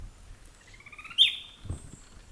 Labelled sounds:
Greyish Mourner (Rhytipterna simplex)
- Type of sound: song
- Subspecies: simplex
- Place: Gaviões, Silva Jardim, Rio de Janeiro, Brazil
- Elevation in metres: 50
- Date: 2021-09-13 12:30